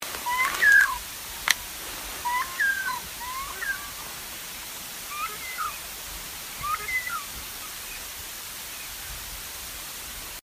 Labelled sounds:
Hooded Grebe (Podiceps gallardoi)
- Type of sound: song
- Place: Laguna LA4, Meseta Buenos Aires, Santa Cruz, Argentina
- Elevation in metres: 1400
- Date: 2017-02-12 22:30
- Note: Night chorus of numerous individuals probably 100ft away. The birds would call off and on all night for unknown reasons, possibly just letting others know where they are, as the threat of nocturnal predation is minimal. I think the night calls have a slightly different quality than the typical calls made during the day but I'm not sure if there is any significance to this. Amplified and 96 hz high pass filter with Audacity